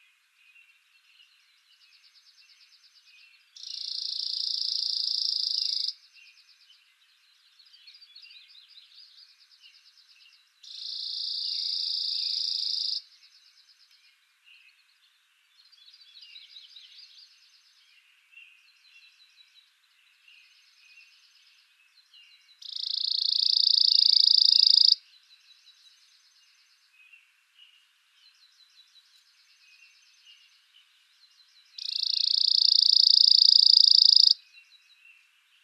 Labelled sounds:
Chipping Sparrow (Spizella passerina)
- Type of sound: song